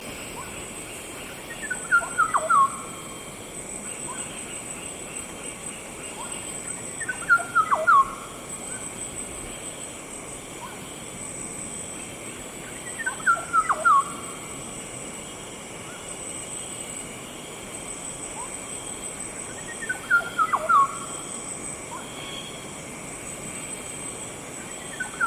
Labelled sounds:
Brown Oriole (Oriolus szalayi)
- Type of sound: song
- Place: Tangguh, West Papua, Indonesia
- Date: 2002-03-29 17:25